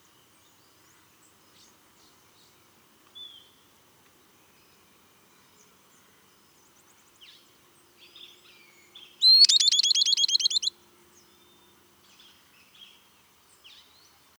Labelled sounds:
Southern Beardless Tyrannulet (Camptostoma obsoletum)
- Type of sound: song